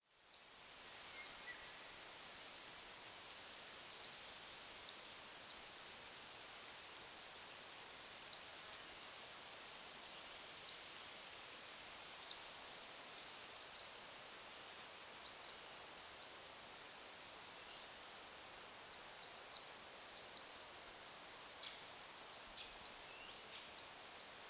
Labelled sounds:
Spotted Flycatcher (Muscicapa striata)
- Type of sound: alarm call
- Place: Katowice Voivodeship (near Katowice), Katowice, śląskie, Poland
- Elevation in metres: 260
- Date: 2019-07-06 13:25
- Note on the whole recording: Mixed forest, high pass filter 4000 Hz 6dB, ZOOM H1n